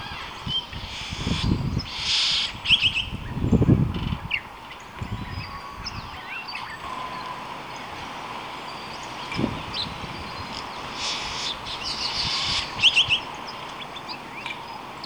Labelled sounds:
Oriole Blackbird (Gymnomystax mexicanus)
- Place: Taratara, Venezuela
- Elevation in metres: 40
- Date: 2020-12-18 09:00